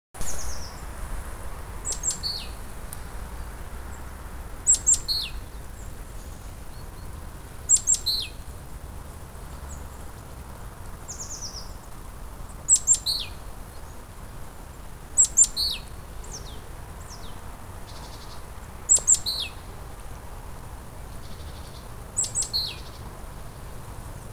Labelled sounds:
Great Tit (Parus major)
- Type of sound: call
- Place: Devín, alluvial forest, Slovakia
- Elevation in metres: 140
- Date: 2022-01-16 09:00
- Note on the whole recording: Alluvial forest near the river, calling from the tree